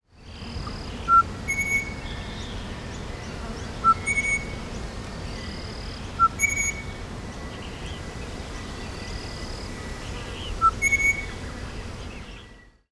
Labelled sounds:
Eastern Rosella (Platycercus eximius)
- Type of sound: song
- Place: Bimbi, New South Wales, Australia
- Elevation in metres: 480
- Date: 2021-10-09 09:00